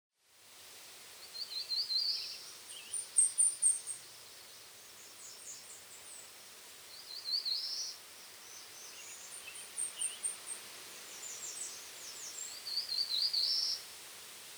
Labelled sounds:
Blackpoll Warbler (Setophaga striata)
- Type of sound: song
- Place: Plum Island, Newbury, Essex County, Massachusetts, United States
- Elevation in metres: 0
- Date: 2012-05-17 10:23